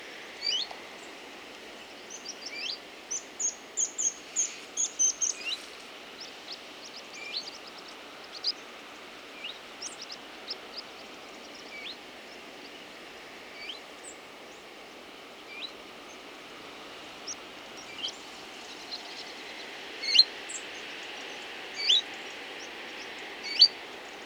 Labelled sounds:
Willow Warbler (Phylloscopus trochilus)
- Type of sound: call
- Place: Arrondissement de Quimper (near Île-de-Sein), Finistère, Bretagne, France
- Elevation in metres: 10
- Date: 2023-09-20 09:30